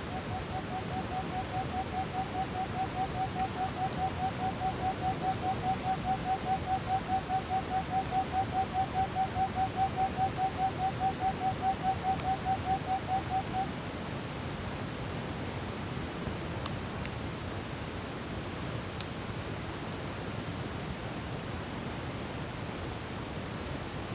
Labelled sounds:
Rufescent Screech Owl (Megascops ingens)
- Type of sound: song